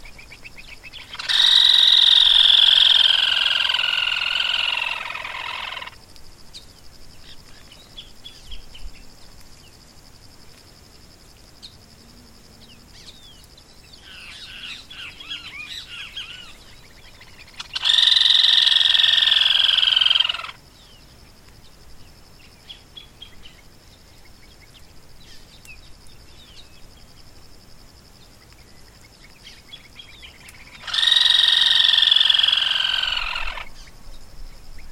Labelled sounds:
Rufous-sided Crake (Laterallus melanophaius)
- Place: Miranda, Mato Grosso do Sul, Brazil
- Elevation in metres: 110
- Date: 2015-06-16 08:55